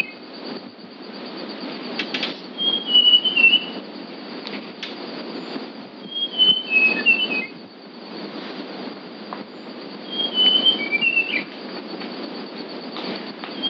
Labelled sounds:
Sulawesi Blue Flycatcher (Cyornis omissus)